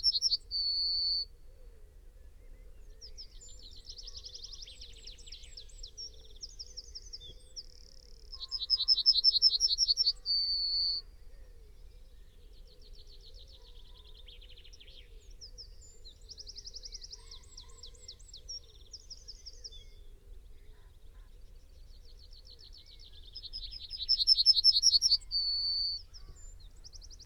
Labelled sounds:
Yellowhammer (Emberiza citrinella)
- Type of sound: song